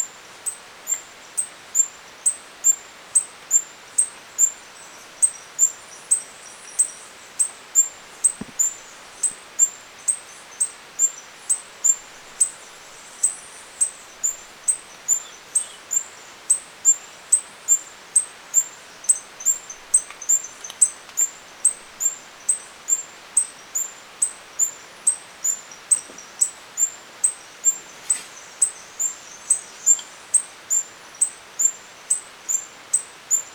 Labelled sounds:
Tawny-bellied Hermit (Phaethornis syrmatophorus)
- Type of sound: call